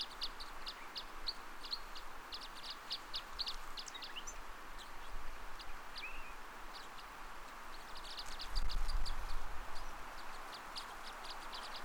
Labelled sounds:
Red Crossbill (Loxia curvirostra)
- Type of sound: call